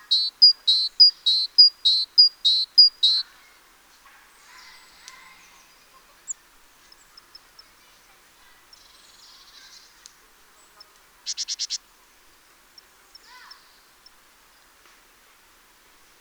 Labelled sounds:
Great Tit (Parus major)
- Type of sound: song